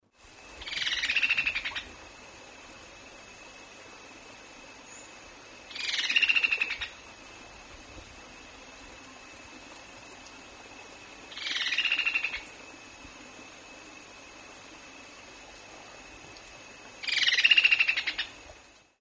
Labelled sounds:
Buff-throated Foliage-gleaner (Automolus ochrolaemus)
- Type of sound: song
- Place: Esperanza Verde, Nicaragua
- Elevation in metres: 1100